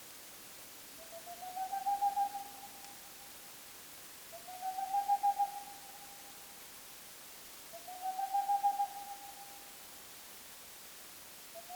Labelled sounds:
Boreal Owl (Aegolius funereus)